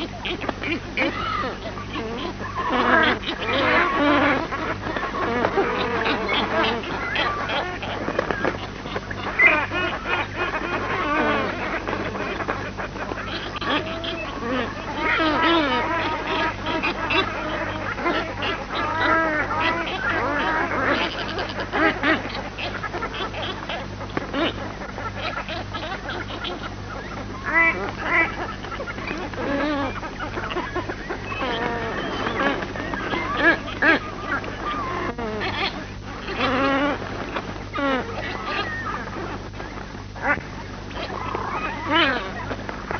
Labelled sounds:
White-faced Ibis (Plegadis chihi)
- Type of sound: call